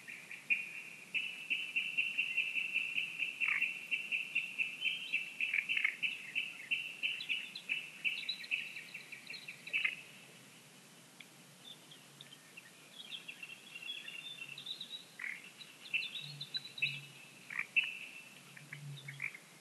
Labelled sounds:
Water Rail (Rallus aquaticus)
- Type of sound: song